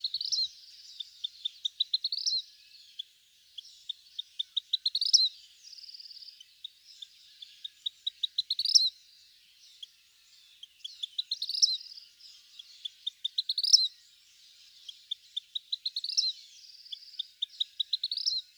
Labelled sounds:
Vermilion Flycatcher (Pyrocephalus obscurus)
- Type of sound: song
- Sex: male
- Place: San Pablo Etla, Oaxaca, Mexico
- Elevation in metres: 1700
- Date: 2021-05-25 06:30